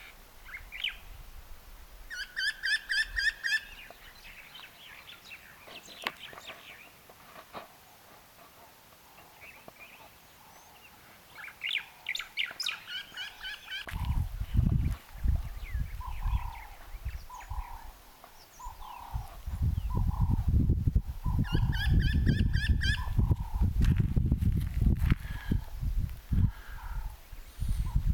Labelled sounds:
Red-throated Wryneck (Jynx ruficollis)
- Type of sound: call